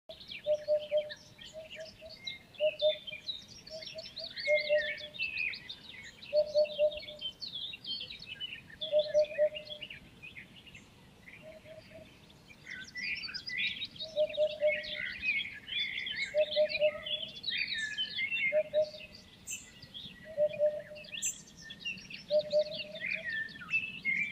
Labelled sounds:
Eurasian Hoopoe (Upupa epops)
- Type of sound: song
- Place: Brandenburg (near Spreenhagen), Brandenburg, Germany
- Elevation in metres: 40
- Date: 2017-05-21 07:05